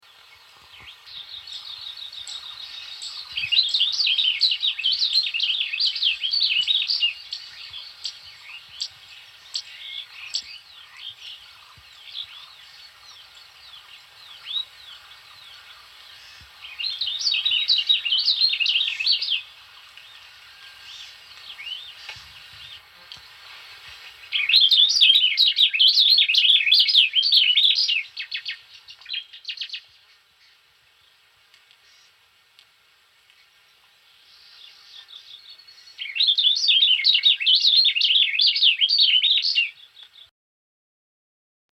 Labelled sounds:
Swamp Grass Babbler (Laticilla cinerascens)
- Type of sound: song
- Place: Dibru Saikhowa, India